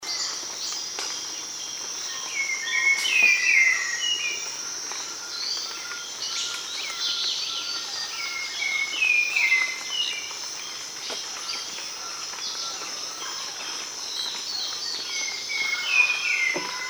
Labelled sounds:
Red-crowned Ant Tanager (Habia rubica)
- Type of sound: song
- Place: Parque Nacional da Amazônia, Brazil
- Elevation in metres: 90
- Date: 2000-09-08 06:11